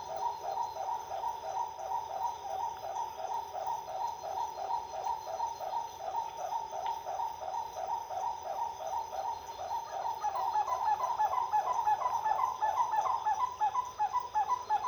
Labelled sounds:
Spot-winged Wood Quail (Odontophorus capueira)